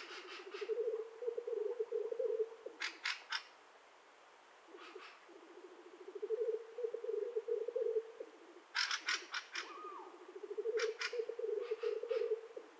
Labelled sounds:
Black Grouse (Lyrurus tetrix)